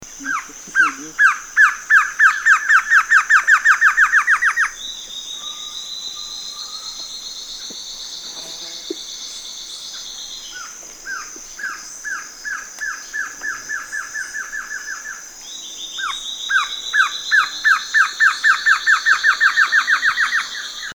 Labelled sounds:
Glossy Antshrike (Sakesphorus luctuosus)
- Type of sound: canto
- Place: Reserva do Seu Luis, Couto Magalhaes-TO, Tocantins, Brazil
- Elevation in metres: 170
- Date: 2016-03-07 17:45
- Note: remarks:Macho adulto; habitat:Transição (amaz./cerr.) - Mata Ciliar; recorder:Sony PCM-M10; microphone:Sennheiser ME-066; volume setting:6.; weather:Ensolarado